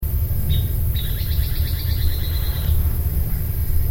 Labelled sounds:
White-spotted Woodpecker (Veniliornis spilogaster)
- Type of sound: call, song
- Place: Nazaré Paulista, São Paulo, Brazil
- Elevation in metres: 1000
- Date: 2014-02-10 08:30